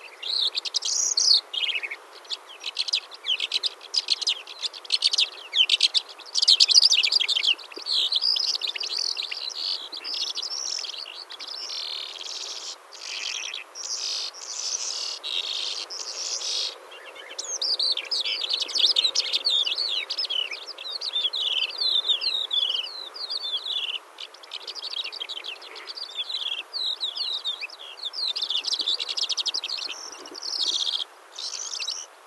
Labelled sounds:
Calandra Lark (Melanocorypha calandra)
- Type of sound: flight song